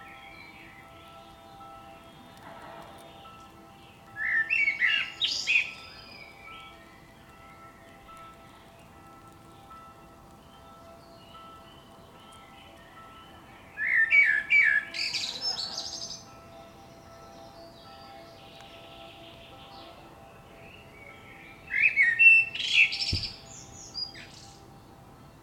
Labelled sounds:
Common Blackbird (Turdus merula)
- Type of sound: song